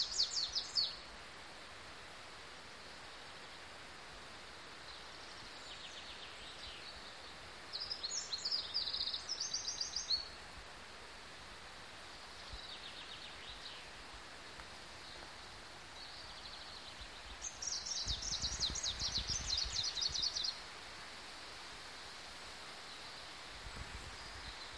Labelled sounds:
Greenish Warbler (Phylloscopus trochiloides)
- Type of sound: song